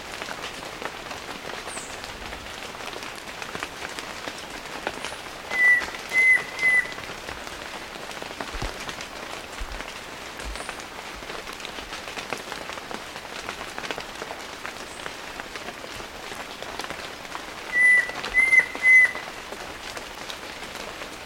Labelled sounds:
White-bellied Antpitta (Grallaria hypoleuca)